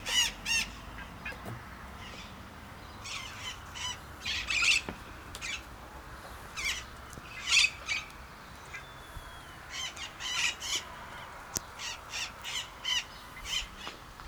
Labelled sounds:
Slender-billed Parakeet (Enicognathus leptorhynchus)
- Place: Carretera Austral / Puente Chamiza (near Chamiza), Llanquihue, Los Lagos, Chile
- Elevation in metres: 10
- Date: 2021-01-15 10:12